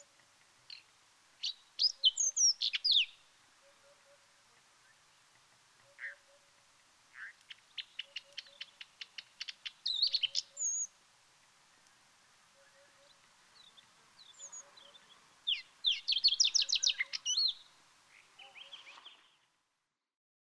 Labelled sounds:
Sabota Lark (Calendulauda sabota)
- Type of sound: song